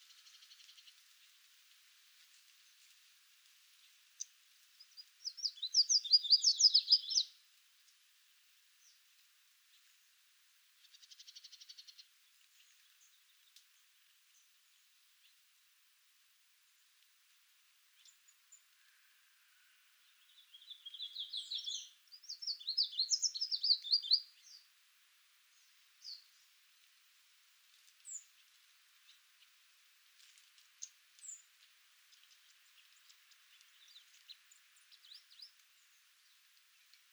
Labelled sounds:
Red-faced Warbler (Cardellina rubrifrons)